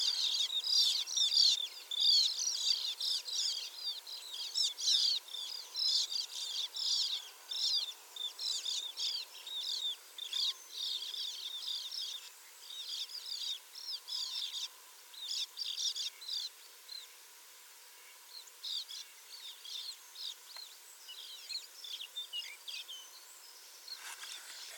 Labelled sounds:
Sand Martin (Riparia riparia)
- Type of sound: alarm call, flight call
- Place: Saint-Lucien, Yvelines, Île-de-France, France
- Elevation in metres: 150
- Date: 2021-04-04 08:00